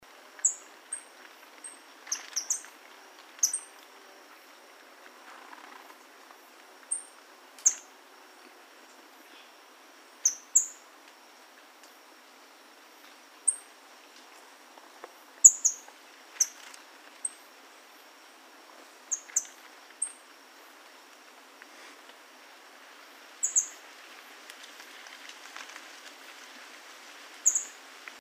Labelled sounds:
Flame-faced Tanager (Tangara parzudakii)
- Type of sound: call
- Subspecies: parzudakii
- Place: ACP Abra Patricia-Alto Nieva, San Martín, Peru
- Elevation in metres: 1950
- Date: 2009-12-18 08:00